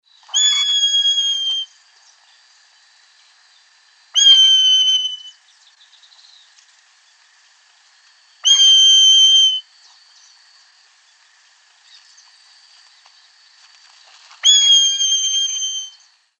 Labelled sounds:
Harris's Hawk (Parabuteo unicinctus)
- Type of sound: song
- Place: Cordoba, Argentina
- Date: 1984-11-11
- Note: juvenil From Bird Sounds of Southern South America by Lopez-Lanus (2008)